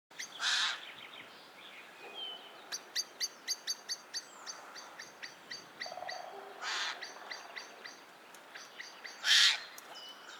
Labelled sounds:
Eurasian Jay (Garrulus glandarius)
- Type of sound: call
- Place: Kudowa-Zdrój, Powiat kłodzki, Dolnośląskie, Poland
- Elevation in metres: 380
- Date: 2020-03-24 7:30